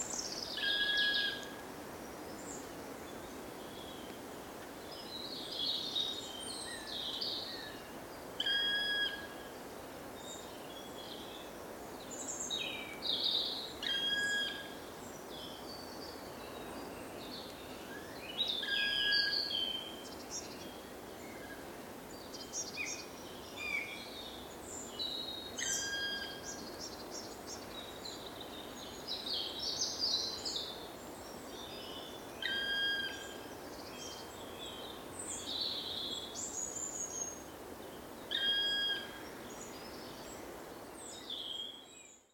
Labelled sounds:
Black Woodpecker (Dryocopus martius)
- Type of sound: call
- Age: adult
- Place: Arrondissement de Châtellerault (near Vouneuil-sur-Vienne), Vienne, Nouvelle-Aquitaine, France
- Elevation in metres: 80
- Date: 2022-03-11 11:00